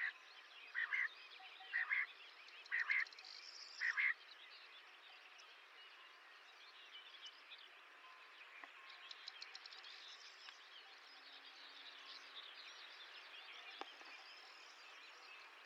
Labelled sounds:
Common Quail (Coturnix coturnix)
- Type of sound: song